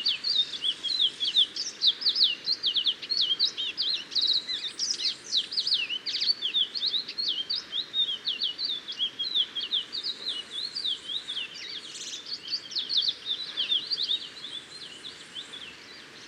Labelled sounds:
Variable Seedeater (Sporophila corvina)
- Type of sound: song
- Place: Altos del Maria area, Panama
- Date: 2015-02-26 12:00